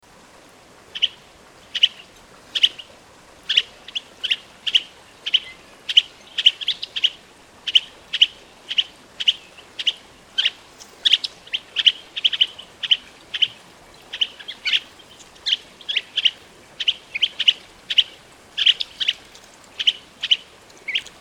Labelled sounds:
Grey Silky-flycatcher (Ptiliogonys cinereus)
- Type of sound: call
- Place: Hwy 175 Oaxaca to Tuxtepec route, Oaxaca, Mexico
- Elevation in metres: 1700
- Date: 2013-04-03 15:50
- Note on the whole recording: natural vocalization; calls from the same flock as in XC190548